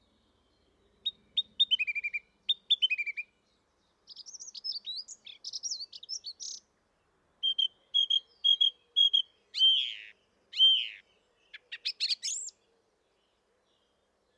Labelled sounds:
Song Thrush (Turdus philomelos)